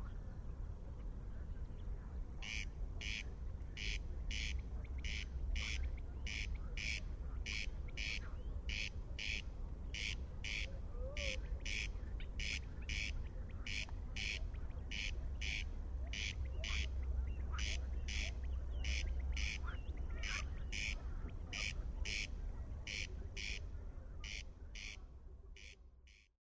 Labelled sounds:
Corn Crake (Crex crex)
- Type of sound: song